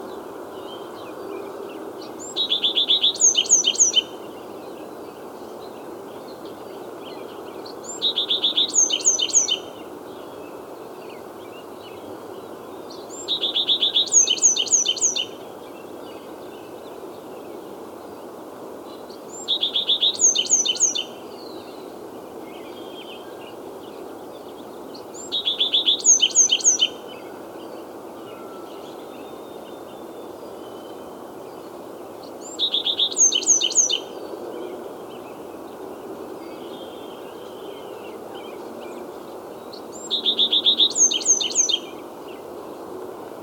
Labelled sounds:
Bewick's Wren (Thryomanes bewickii)
- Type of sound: song
- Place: Olympia, Thurston County, Washington, United States
- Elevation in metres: 40
- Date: 2019-04-03 06:48